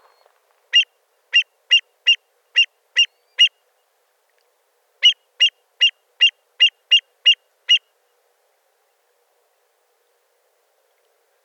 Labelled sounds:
American Avocet (Recurvirostra americana)
- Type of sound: call